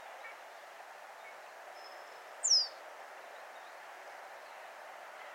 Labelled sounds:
Common Reed Bunting (Emberiza schoeniclus)
- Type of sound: flight call
- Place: Arrondissement du Mans (near Neuville-sur-Sarthe), Sarthe, Pays de la Loire, France
- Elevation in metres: 120
- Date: 2023-10-26 09:30